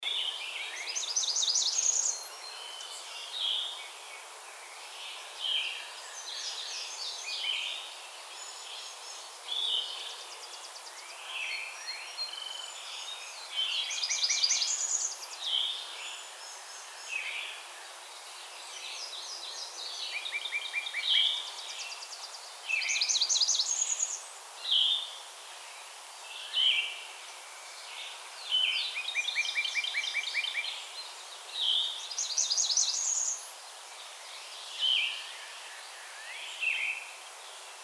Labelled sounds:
Blackburnian Warbler (Setophaga fusca)
- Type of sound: song
- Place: Elsen's Hill, DuPage County, Illinois, United States
- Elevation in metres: 240
- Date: 2016-05-21 07:57